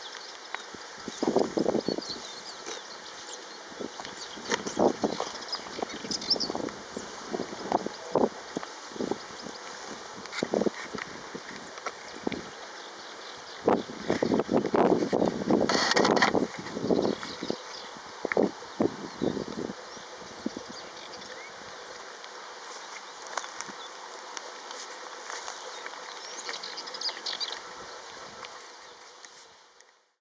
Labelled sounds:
Sardinian Warbler (Curruca melanocephala)
- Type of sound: song